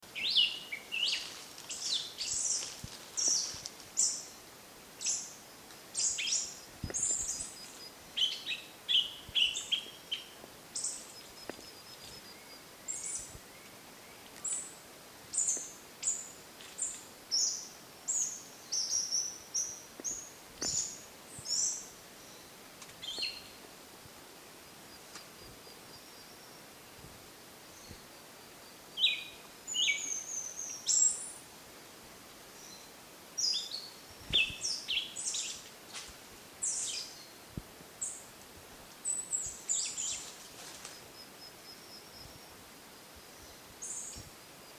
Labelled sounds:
Yellow-legged Thrush (Turdus flavipes)
- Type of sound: song
- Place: Araponga, Minas Gerais, Brazil
- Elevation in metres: 950
- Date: 2013-09-21 16:00